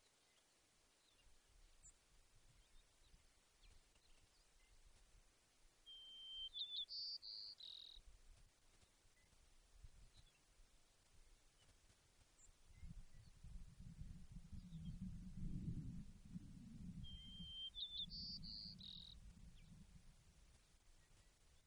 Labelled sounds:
White-crowned Sparrow (Zonotrichia leucophrys)
- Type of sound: song